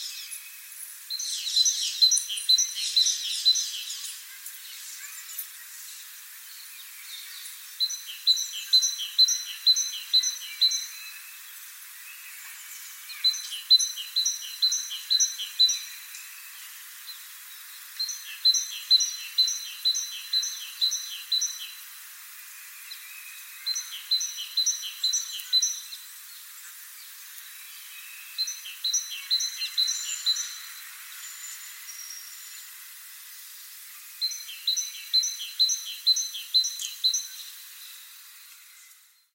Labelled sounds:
Great Tit (Parus major)
- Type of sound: song